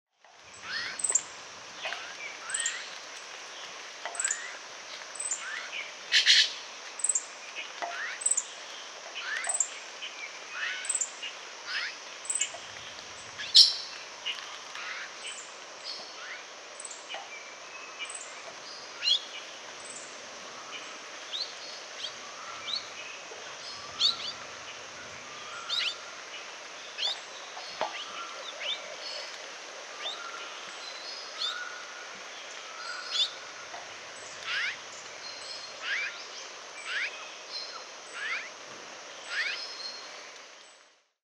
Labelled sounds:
Sri Lanka Blue Magpie (Urocissa ornata)
- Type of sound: call
- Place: Kudawa area, Sri Lanka
- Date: 2016-03-29 16:00